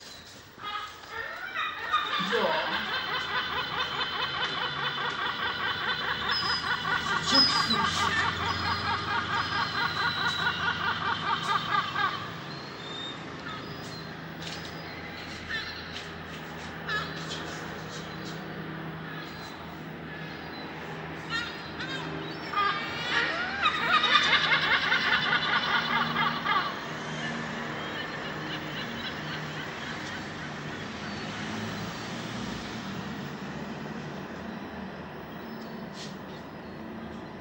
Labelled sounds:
Lesser Black-backed Gull (Larus fuscus)
- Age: adult
- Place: Observatoriegatan (near Stockholm), Stockholm Municipality, Stockholms län, Sweden
- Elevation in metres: 40
- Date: 2023-08-05 13:00
- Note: The bird comes for food on the windowsill every day